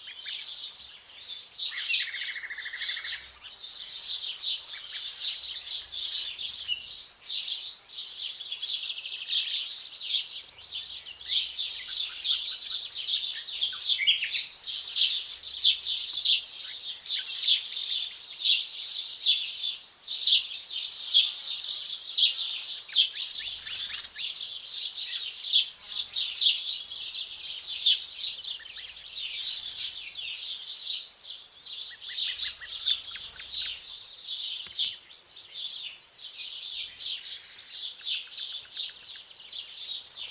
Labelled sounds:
House Sparrow (Passer domesticus)